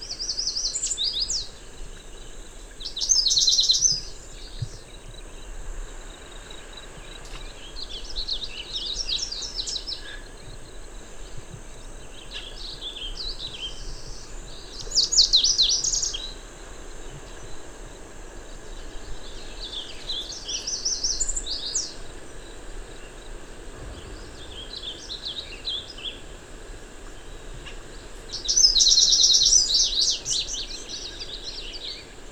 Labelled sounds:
Lazuli Bunting (Passerina amoena)
- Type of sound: song